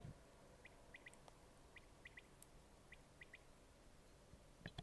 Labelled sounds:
Common Quail (Coturnix coturnix)
- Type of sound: song
- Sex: male
- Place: Kläckeberga, Kalmar, Kalmar län, Sweden
- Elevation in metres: 10
- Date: 2019-07-07 21:00